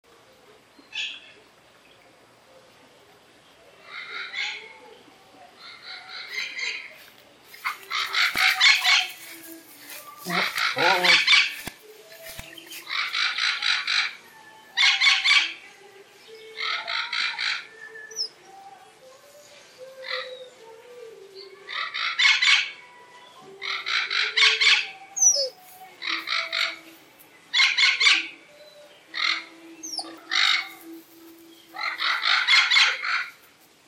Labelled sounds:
Orange-winged Amazon (Amazona amazonica)
- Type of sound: song
- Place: Santa Rita do Novo Destino, Goiás, Chácara Jayrson, Brazil
- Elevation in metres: 500
- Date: 2018-09-23 8:20